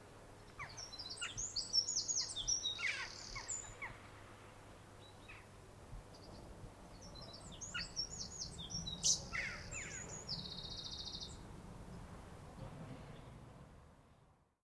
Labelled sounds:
Eurasian Wren (Troglodytes troglodytes)
- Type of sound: song